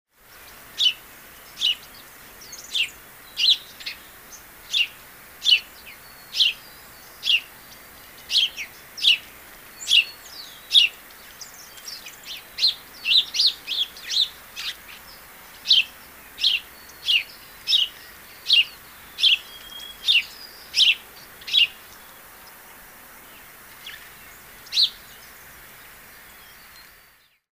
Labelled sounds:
House Sparrow (Passer domesticus)
- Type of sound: song
- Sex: male
- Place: Salton Sea NWR headquarters, California, United States
- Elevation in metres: -70
- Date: 2018-02-06 08:57